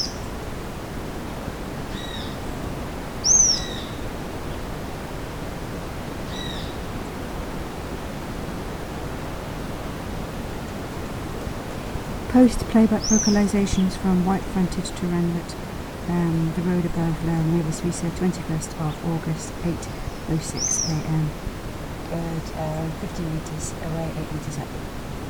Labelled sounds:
White-fronted Tyrannulet (Phyllomyias zeledoni)
- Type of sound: song